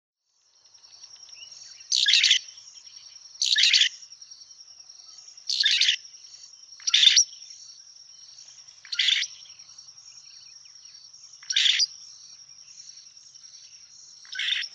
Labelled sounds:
Long-tailed Fiscal (Lanius cabanisi)
- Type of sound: call